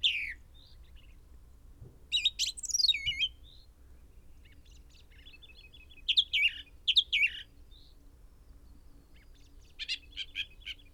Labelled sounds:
Song Thrush (Turdus philomelos)
- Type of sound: song